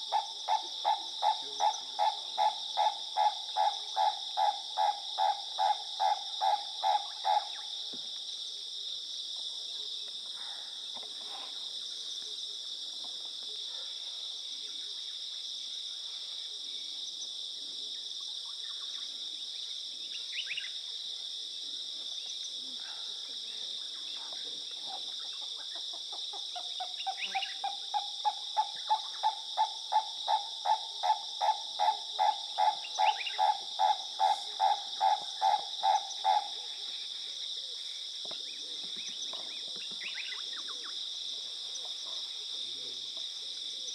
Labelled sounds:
Purple-crested Turaco (Gallirex porphyreolophus)
- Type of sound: call